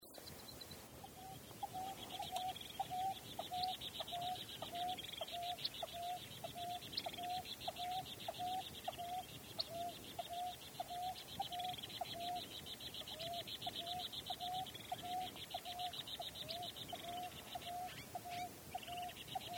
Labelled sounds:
Grey-breasted Seedsnipe (Thinocorus orbignyianus)
- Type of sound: song
- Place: Banos las Colinas, Chile
- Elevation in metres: 2700
- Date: 2007-12-30 08:00
- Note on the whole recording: I captured a complete, typical series here. Bird on a boulder